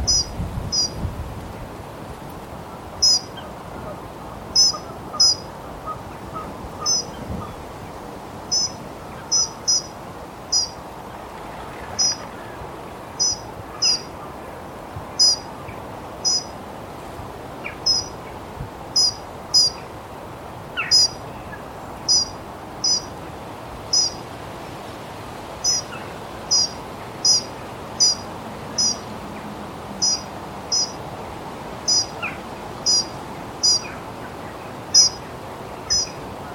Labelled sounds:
Dunnock (Prunella modularis)
- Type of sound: call